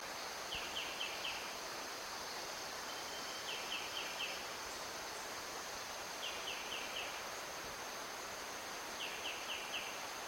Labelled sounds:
Green Shrike-Vireo (Vireolanius pulchellus)
- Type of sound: song
- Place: Estación Biológica UCA., Nicaragua
- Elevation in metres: 1200
- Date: 2016-10-05 09:30